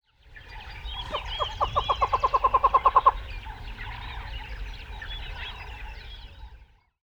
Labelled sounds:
Southern Yellow-billed Hornbill (Tockus leucomelas)
- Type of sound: call
- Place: Northern Tuli Game Reserve, Botswana
- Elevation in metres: 550
- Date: 2023-09-08 07:30